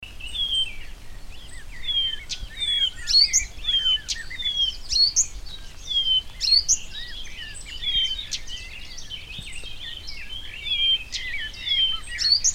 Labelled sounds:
Blyth's Reed Warbler (Acrocephalus dumetorum)
- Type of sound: song
- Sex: male
- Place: Great Britain (near Barton-upon-Humber), North Lincolnshire, England, United Kingdom
- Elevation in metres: 0
- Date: 2020-06-10 08:30
- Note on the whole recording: Bird singing in hedge on edge of ditch with rank vegetation; feeding on insects in nettles and umbellifers and reed / grasses on edge of ditch